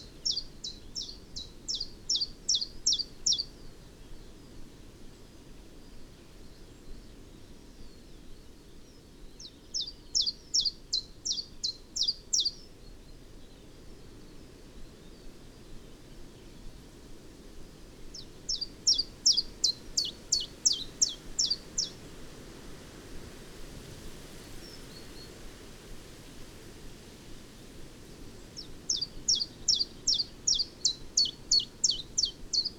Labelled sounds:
Common Chiffchaff (Phylloscopus collybita)
- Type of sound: song